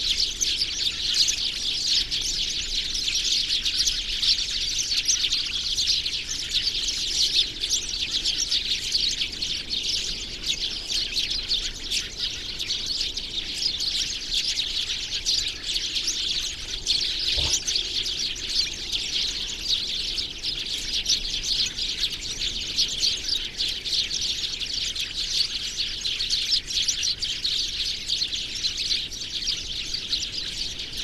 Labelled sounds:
Eurasian Tree Sparrow (Passer montanus)
- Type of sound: call